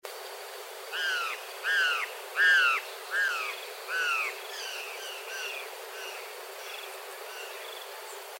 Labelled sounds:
Curl-crested Jay (Cyanocorax cristatellus)
- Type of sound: call, flight call
- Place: Extrema, Minas Gerais, Brazil
- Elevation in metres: 1100
- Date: 2011-01-27 15:00